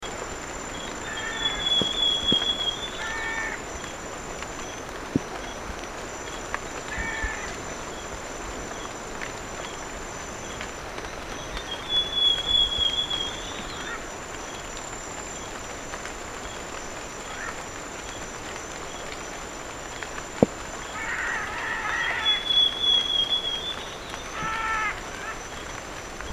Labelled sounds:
Indigotykknebb (Cyanocompsa cyanoides)
- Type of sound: song
- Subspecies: rothschildii
- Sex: male
- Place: Novo Repartimento, Pará, Brazil
- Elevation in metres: 90
- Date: 2015-01-17 07:00